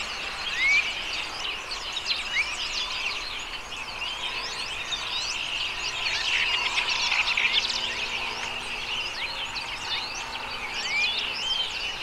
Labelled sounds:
Black-and-white Monjita (Heteroxolmis dominicana)
- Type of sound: call
- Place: Aparados da Serra, Rio Grande do Sul, Brazil
- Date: 2005-08-04 06:30
- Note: ID certainty 100%. (Archiv. tape 379 side B track 44 seq. A)